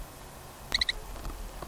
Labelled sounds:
Henderson's Ground Jay (Podoces hendersoni)
- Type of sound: call
- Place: Haixi, Qinghai, China
- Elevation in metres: 3300
- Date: 2014-07-03 16:30